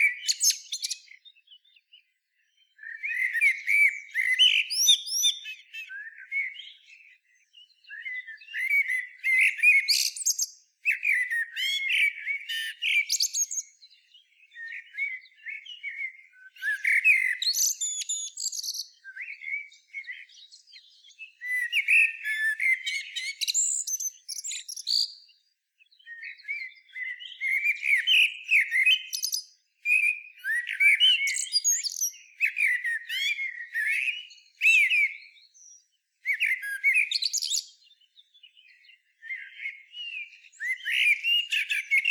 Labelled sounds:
Common Blackbird (Turdus merula)
- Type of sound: song